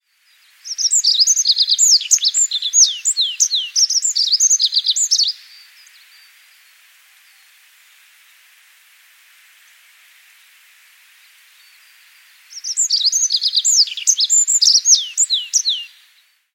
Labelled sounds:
Olive-backed Pipit (Anthus hodgsoni)
- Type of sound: song
- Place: Tankhoy, Kabanskiy rayon, Buryatiya Republits, Russian Federation
- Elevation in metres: 480
- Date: 2017-05-26 01:00